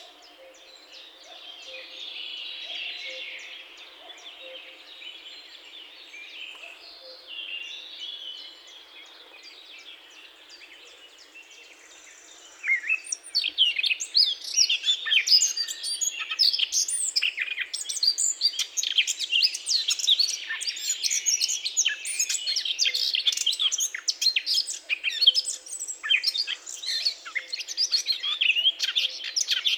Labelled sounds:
Eurasian Blackcap (Sylvia atricapilla)
- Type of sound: song